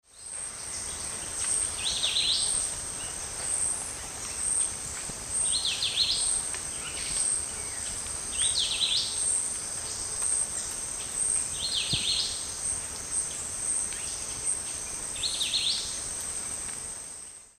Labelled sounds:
Dusky-capped Greenlet (Pachysylvia hypoxantha)
- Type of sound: song
- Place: Tupana lodge, Amazonas, Brazil
- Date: 2009-07-10 11:30